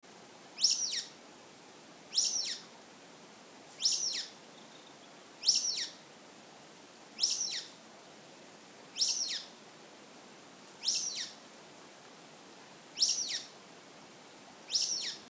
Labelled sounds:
Sulphur-bellied Flycatcher (Myiodynastes luteiventris)
- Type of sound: call
- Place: Madera Canyon, Santa Cruz Co., Arizona, United States
- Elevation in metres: 1500
- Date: 2013-06-01 14:15